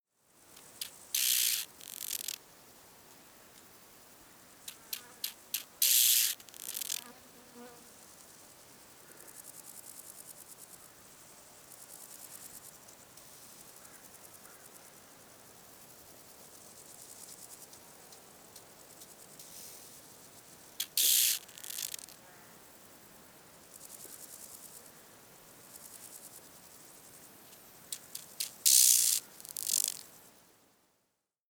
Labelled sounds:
Iberian Banded Grasshopper (Arcyptera tornosi)
- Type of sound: calling song
- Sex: male
- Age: adult
- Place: Puerto de la Fuenfria, Revenga, Segovia, Castilla y León, Spain
- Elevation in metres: 1800
- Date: 2017-07-13 20:45
- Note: Temperature unknown. High-pass filtered. dr100 mkIII + me66